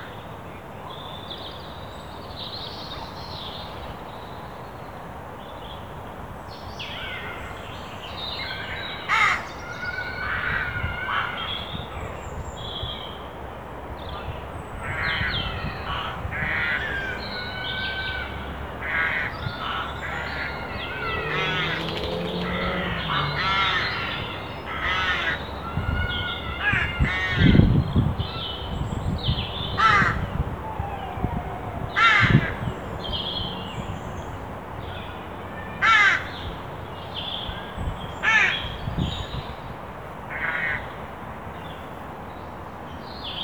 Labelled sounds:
Rook (Corvus frugilegus)